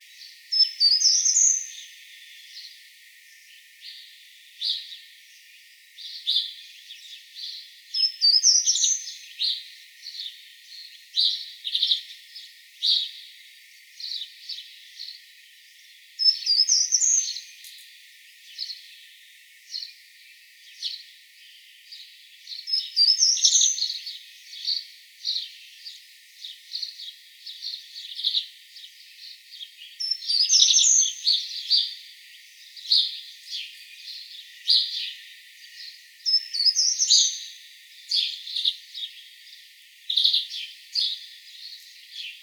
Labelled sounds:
Short-toed Treecreeper (Certhia brachydactyla)
- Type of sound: song
- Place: Augsburg, Vogelmauer, Germany
- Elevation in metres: 480
- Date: 2013-03-11 10:30